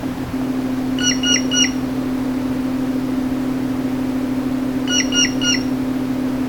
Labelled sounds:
Green Jay (Cyanocorax luxuosus)
- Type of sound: call, song
- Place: Quintana Roo, Coba Ruins, Mexico
- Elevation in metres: 20
- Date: 1989-02-21